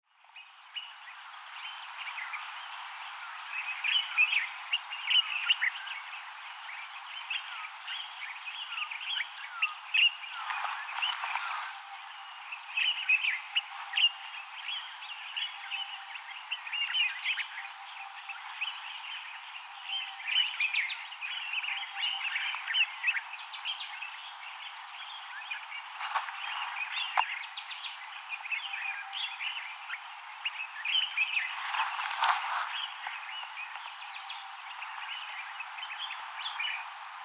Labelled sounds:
Dark-capped Bulbul (Pycnonotus tricolor)
- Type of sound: call
- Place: Gwassi Hills, Kenya
- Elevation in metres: 2200
- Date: 2015-10-29 11:10